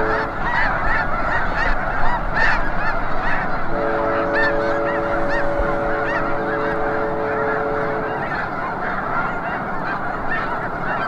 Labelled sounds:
Snow Goose (Anser caerulescens)
- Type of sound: call